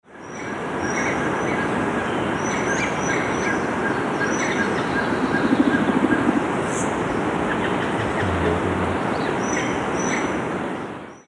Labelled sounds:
Andean Guan (Penelope montagnii)
- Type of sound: wing rattle
- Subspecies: brooki
- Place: Napo: 4.5 km below Oyacachi, Ecuador
- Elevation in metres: 3000
- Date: 1996-01-12 5:59